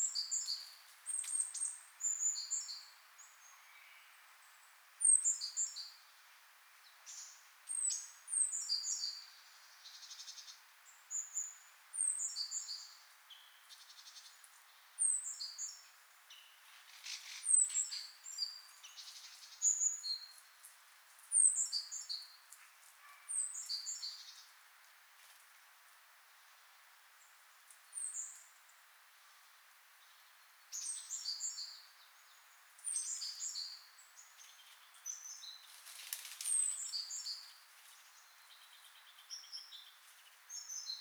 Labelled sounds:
Great Tit (Parus major)
- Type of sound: song